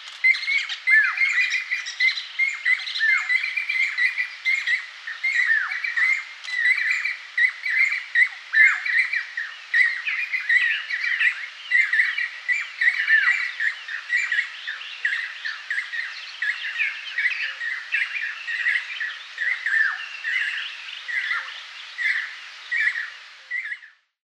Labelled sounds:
Jacobin Cuckoo (Clamator jacobinus)
- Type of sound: call